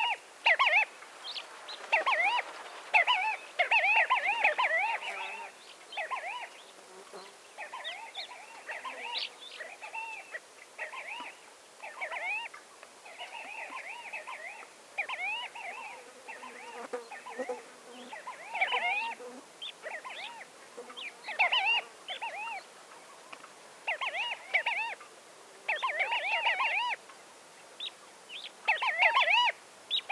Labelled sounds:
Namaqua Sandgrouse (Pterocles namaqua)